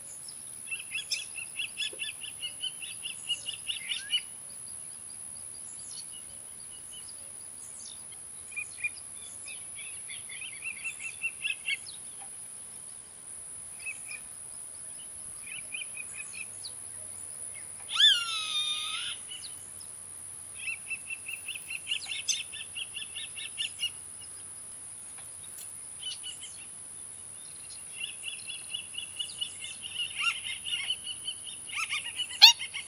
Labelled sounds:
Roadside Hawk (Rupornis magnirostris)
- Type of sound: call, song
- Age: adult
- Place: Setor Samambaia, mata seca, perto da UFG-Agronomia, Goiânia-Goiás, Brazil
- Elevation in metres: 750
- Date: 2022-01-24 9:32